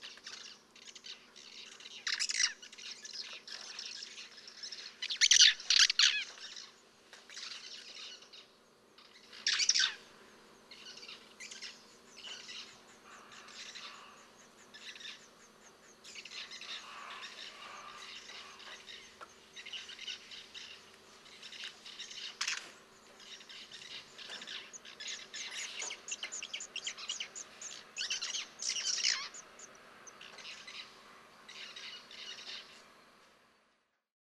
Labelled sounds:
Plume-toed Swiftlet (Collocalia affinis)
- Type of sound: call